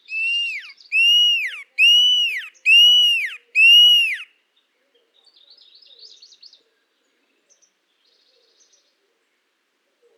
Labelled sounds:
Chinese Babax (Pterorhinus lanceolatus)
- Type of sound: song